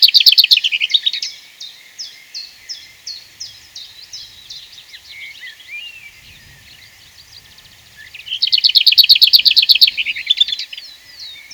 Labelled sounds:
Lesser Whitethroat (Curruca curruca)
- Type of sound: song